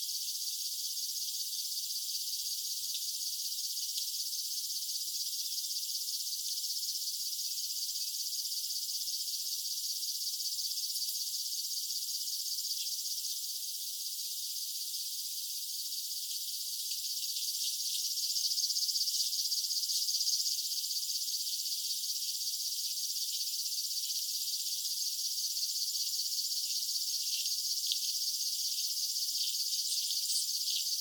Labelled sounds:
River Warbler (Locustella fluviatilis)
- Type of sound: song